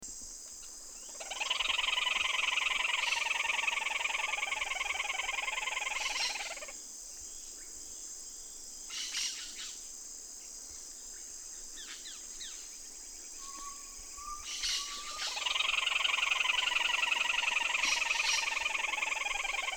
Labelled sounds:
Black-banded Crake (Laterallus fasciatus)
- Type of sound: song
- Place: Parque estadual Chandless, State of Acre, Brazil
- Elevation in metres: 180
- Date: 2019-05-05 16:30